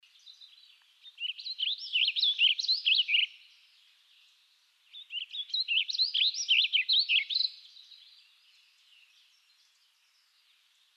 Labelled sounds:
Warbling Vireo (Vireo gilvus)
- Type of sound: song
- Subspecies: brewsteri
- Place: Arcadia Campground, Pinalenos, Graham County, Arizona, United States
- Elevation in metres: 2000
- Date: 2015-06-03 05:59
- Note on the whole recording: this individual was in the background to No 3; singing from high inside conifers; Individual No 4 recorded today, 1st recording of it